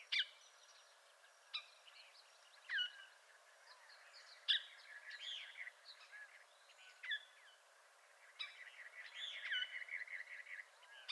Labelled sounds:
Bullock's Oriole (Icterus bullockii)
- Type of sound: dawn calling